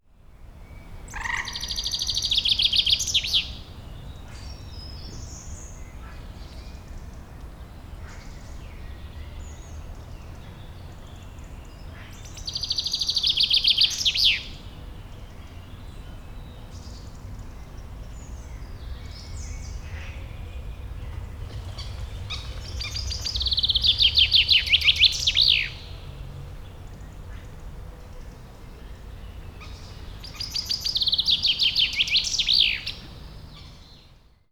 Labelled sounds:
Common Chaffinch (Fringilla coelebs)
- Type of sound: song
- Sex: male
- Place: Park Północny (near Tychy), Tychy, śląskie, Poland
- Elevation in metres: 260
- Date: 2019-06-14 12:26
- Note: Male singing from the ground while feeding, city park, ZOOM H1n